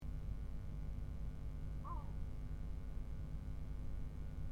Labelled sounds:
Eurasian Bittern (Botaurus stellaris)
- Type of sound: nocturnal flight call
- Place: Petiville, France
- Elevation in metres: 10
- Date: 2024-01-11 00:30